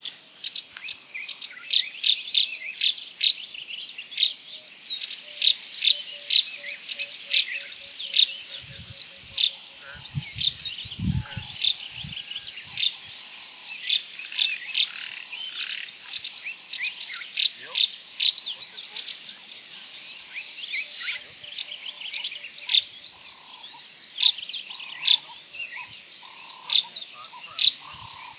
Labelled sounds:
Rufous-winged Cisticola (Cisticola galactotes)
- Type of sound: call
- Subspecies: galactotes
- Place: Matutuíne District, Maputo, Mozambique
- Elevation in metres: 20
- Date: 2014-10-31 10:05